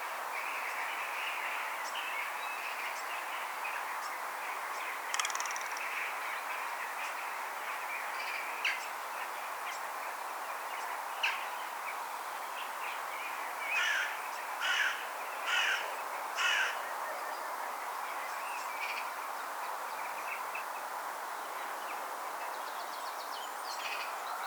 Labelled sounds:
Carrion Crow (Corvus corone)
- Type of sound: call